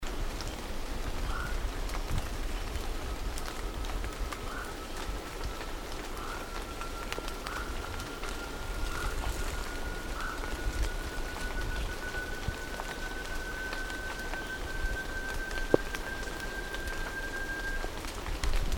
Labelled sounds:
Cryptic Antthrush (Chamaeza meruloides)
- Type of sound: song
- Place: Parque Nacional Itatiaia (Hotel Simon), Rio de Janeiro, Brazil
- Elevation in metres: 1080
- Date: 2004-02-24